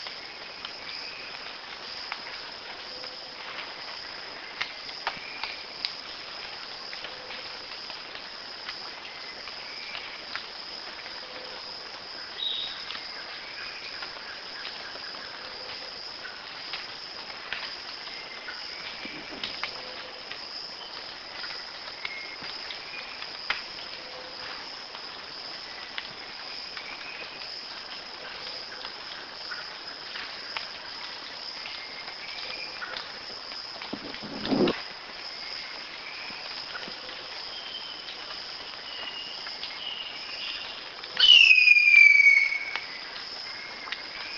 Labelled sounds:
Slate-colored Hawk (Buteogallus schistaceus)
- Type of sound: call